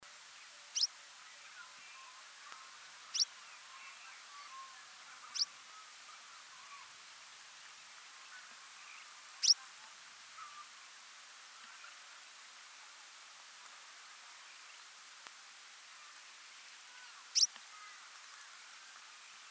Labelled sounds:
Malindi Pipit (Anthus melindae)
- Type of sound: call
- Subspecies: melindae
- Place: northern Arabuko-Sokoke grass area, Malindi, Kilifi County (approx loc), Kenya
- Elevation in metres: 80
- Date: 2018-12-03 10:22
- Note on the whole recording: The bird calling closer (loudest) is Malindi Pipit. The other bird in the background may not be this species